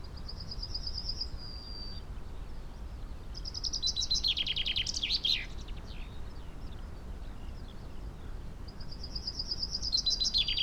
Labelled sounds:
Common Chaffinch (Fringilla coelebs)
- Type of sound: song